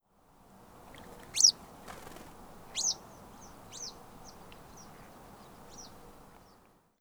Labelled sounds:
Western Yellow Wagtail (Motacilla flava)
- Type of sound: call
- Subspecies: iberiae
- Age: adult
- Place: Alvão (near Lixa do Alvão), Vila Pouca de Aguiar, Vila Real, Portugal
- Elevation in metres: 900
- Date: 2023-08-29 08:00